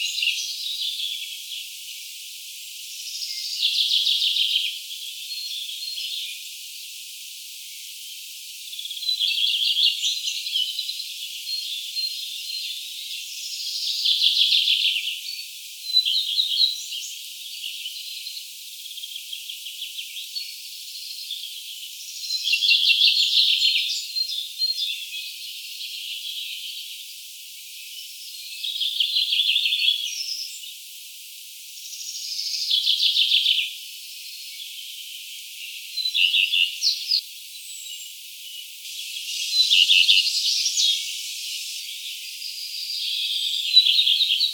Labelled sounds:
Common Redstart (Phoenicurus phoenicurus)
- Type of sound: song